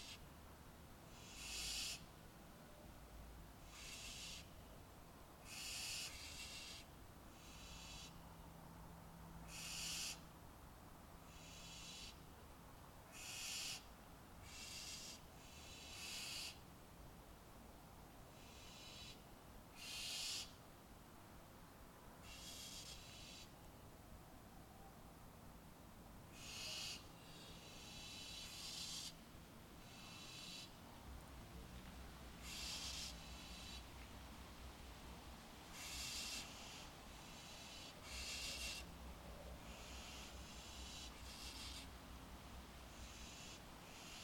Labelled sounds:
Western Barn Owl (Tyto alba)
- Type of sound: begging call